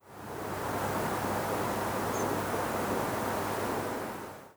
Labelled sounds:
European Robin (Erithacus rubecula)
- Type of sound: nocturnal flight call
- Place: Tartu, Tartu City, Tartu maakond, Estonia
- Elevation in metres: 70
- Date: 2019-09-17 22:30